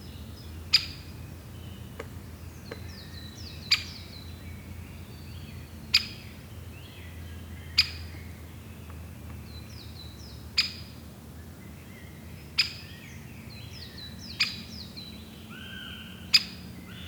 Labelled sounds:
Great Spotted Woodpecker (Dendrocopos major)
- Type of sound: call